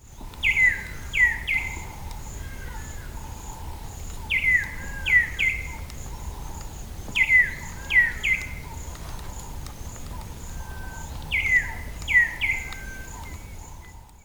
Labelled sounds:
African Emerald Cuckoo (Chrysococcyx cupreus)
- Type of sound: song
- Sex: male
- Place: Mosi-oa-Tunya NP, Livingstone, Southern, Zambia
- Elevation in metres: 900
- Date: 2013-03-07 09:00